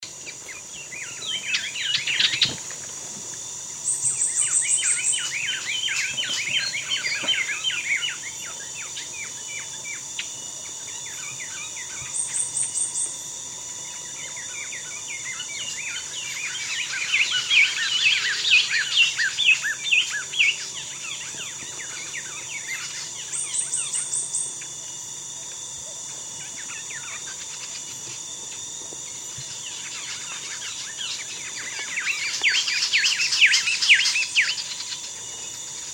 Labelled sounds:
Brown Tit-Babbler (Macronus striaticeps)
- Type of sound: song
- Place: PICOP, Bislig, Mindanao, Philippines
- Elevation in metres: 160
- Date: 2016-05-31 06:00